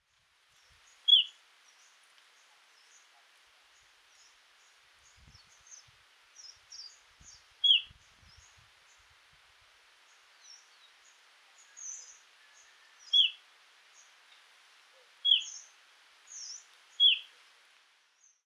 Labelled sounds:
Bianchi's Warbler (Phylloscopus valentini)
- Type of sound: call
- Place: Phôngsali (track west of Phou Fa), Phongsali, Laos
- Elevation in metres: 1400
- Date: 2023-11-25 07:00